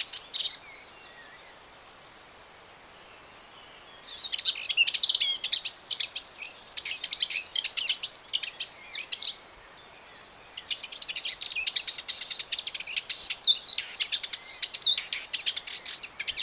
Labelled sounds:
Eastern Subalpine Warbler (Curruca cantillans)
- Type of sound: song